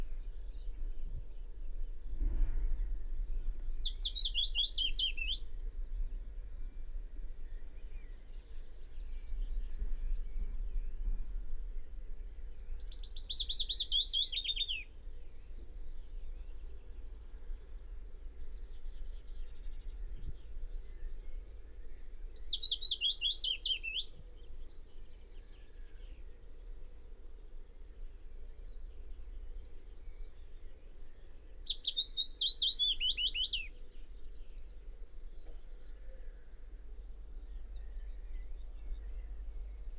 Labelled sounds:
Willow Warbler (Phylloscopus trochilus)
- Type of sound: song
- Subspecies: trochilus
- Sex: male
- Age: adult
- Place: Ryedale District, (near Helperthorpe), North Yorkshire, England, United Kingdom
- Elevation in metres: 90
- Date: 2019-06-07 06:04